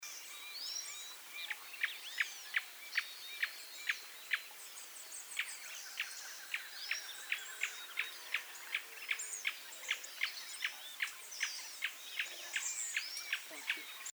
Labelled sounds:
Black-bellied Antwren (Formicivora melanogaster)
- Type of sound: song
- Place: Petrolina, Pernambuco State, Brazil
- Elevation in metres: 400
- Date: 2013-01-18 07:00
- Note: Song after playback from a male perched about 3-5m up in semiarid deciduous scrub (canopy 6-7m)